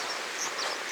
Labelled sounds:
Arctic Warbler (Phylloscopus borealis)
- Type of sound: call
- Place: Urdgol, Chandmani, Khovd, Mongolia
- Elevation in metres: 1700
- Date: 2022-08-30 09:00